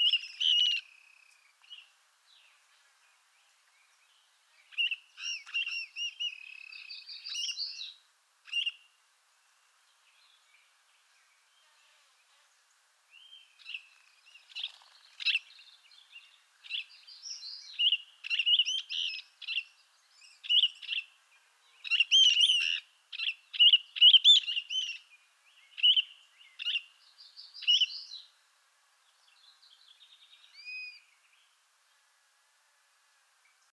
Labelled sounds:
Dusky-capped Flycatcher (Myiarchus tuberculifer)
- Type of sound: call